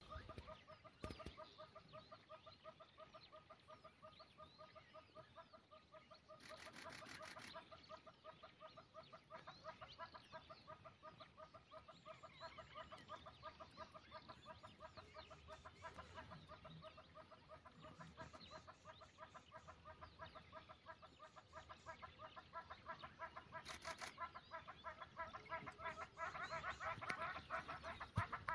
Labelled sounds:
Tanzanian Red-billed Hornbill (Tockus ruahae)
- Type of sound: song
- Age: adult
- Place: Serengeti National Park (Seronera), Mara, Tanzania
- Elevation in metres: 1500
- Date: 2023-03-01 7:42
- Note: male and female singing together